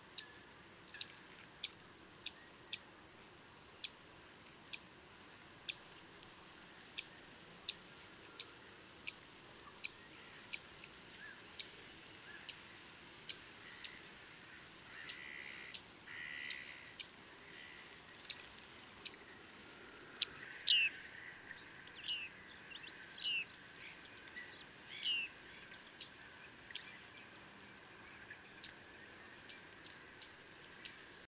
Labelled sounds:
Bearded Reedling (Panurus biarmicus)
- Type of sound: call